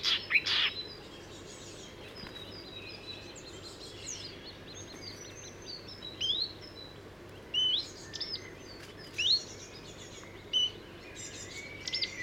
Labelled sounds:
Marsh Warbler (Acrocephalus palustris)
- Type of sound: song